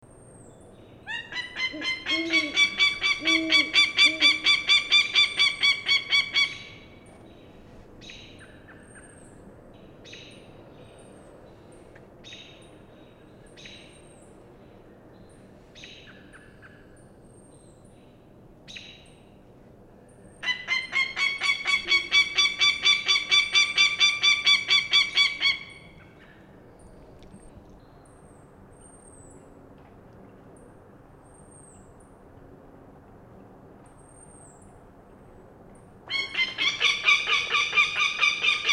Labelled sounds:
Northern Goshawk (Accipiter gentilis)
- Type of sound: call
- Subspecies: atricapillus
- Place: Fairbanks, Fairbanks North Star Borough, Alaska, United States
- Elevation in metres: 140
- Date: 2014-07-03 19:00
- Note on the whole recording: natural vocalization; from a female bird reacting to the presence of the Great Horned Owl that is also audible in this track. While calling the bird was moving between perches in tall, dense aspen woodland in a suburb of Fairbanks. At one point it had an actual physical encounter with the owl, but I did not get that on tape. Presumably there was a nest or young nearby